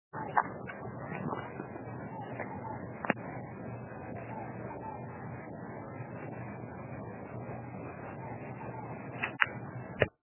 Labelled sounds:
Scaled Dove (Columbina squammata)
- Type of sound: song
- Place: Baruta (near Caracas), Baruta, Miranda, Venezuela
- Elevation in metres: 1200
- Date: 2016-11-14 11:00
- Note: Bird unseen. Habitat: deciduous tropical forest